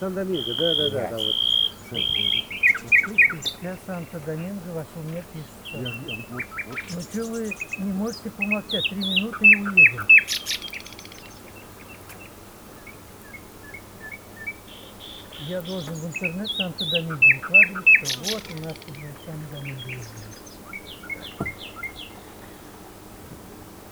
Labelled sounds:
Common Nightingale (Luscinia megarhynchos)
- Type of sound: song